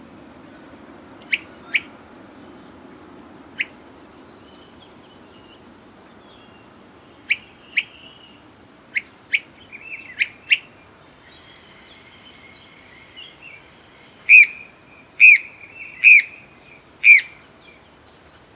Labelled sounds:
Brown-crested Flycatcher (Myiarchus tyrannulus)
- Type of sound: song
- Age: adult
- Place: Setor Samambaia, mata seca, perto da UFG-Agronomia, Goiânia-Goiás, Brazil
- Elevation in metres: 750
- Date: 2021-02-24 7:12